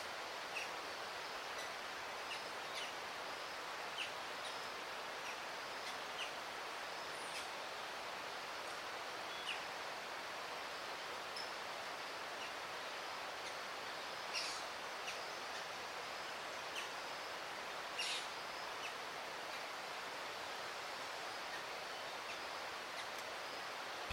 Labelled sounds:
Red-bellied Grackle (Hypopyrrhus pyrohypogaster)